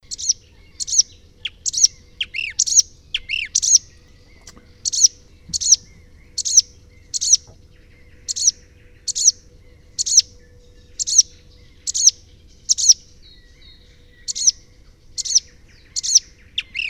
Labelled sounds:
Marsh Warbler (Acrocephalus palustris)
- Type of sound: song
- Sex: male
- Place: Mjölby Municipality, Östergötland County, Sweden
- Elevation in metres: 80
- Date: 2020-06-01 00:30
- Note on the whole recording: SNR: 54,7dB(ISO/ITU)